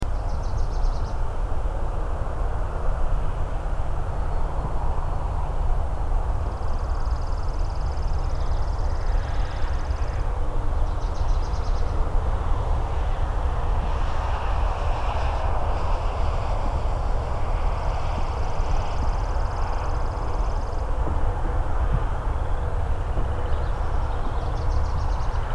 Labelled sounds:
Wilson's Warbler (Cardellina pusilla)
- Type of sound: song
- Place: Wood Buffalo (near Fort McMurray), Division No. 16, Alberta, Canada
- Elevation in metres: 260
- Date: 2013-06-12 05:00